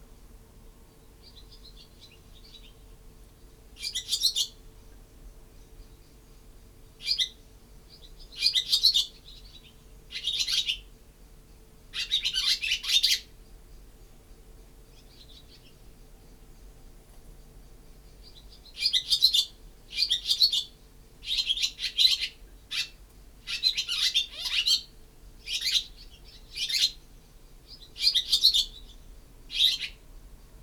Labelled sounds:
Barn Swallow (Hirundo rustica)
- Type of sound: call